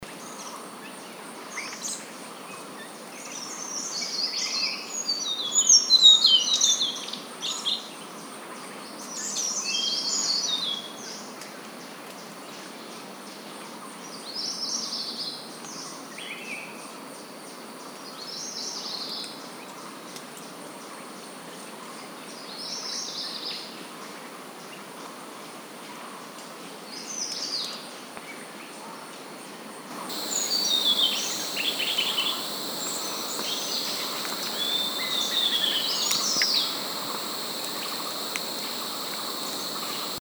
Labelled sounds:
Hainan Blue Flycatcher (Cyornis hainanus)
- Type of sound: song
- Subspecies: klossi
- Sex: male
- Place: Deo Nui San Pass, Di Linh, Vietnam
- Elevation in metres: 1180
- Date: 2014-03-14 14:19
- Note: Two cuts joined together, same bird as XC175298